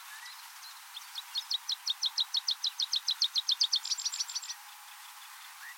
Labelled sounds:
Meadow Pipit (Anthus pratensis)
- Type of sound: song
- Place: Westbroek, De Bilt, Utrecht, Netherlands
- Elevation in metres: 0
- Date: 2020-05-15 20:33